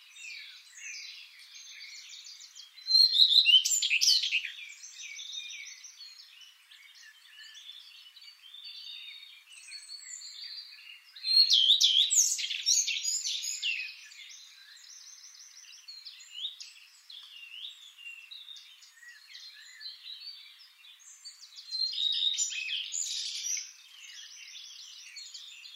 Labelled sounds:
Common Redstart (Phoenicurus phoenicurus)
- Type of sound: song